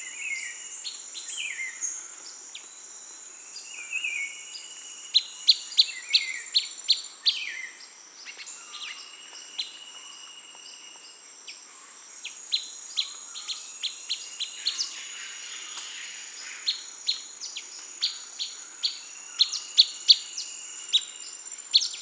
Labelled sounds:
Blackish Pewee (Contopus nigrescens)
- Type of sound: call